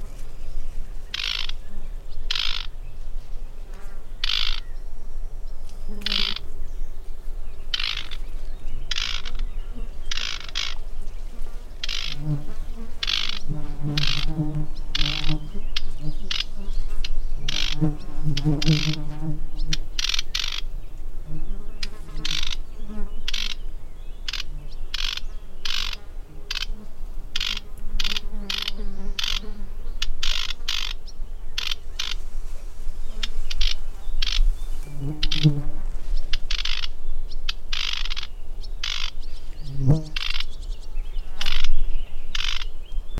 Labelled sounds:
Marsh Warbler (Acrocephalus palustris)